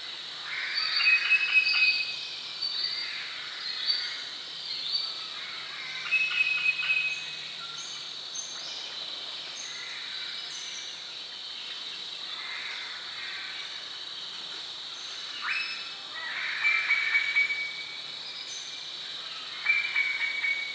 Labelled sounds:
Crimson Rosella (Platycercus elegans)
- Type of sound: song